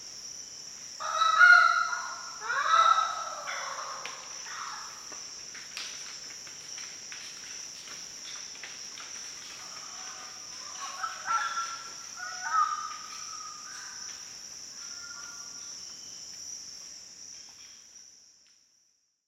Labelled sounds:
Orange-footed Scrubfowl (Megapodius reinwardt)
- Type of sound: song